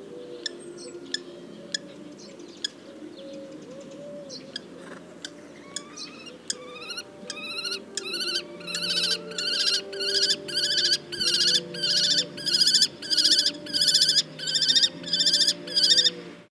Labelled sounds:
Common Kestrel (Falco tinnunculus)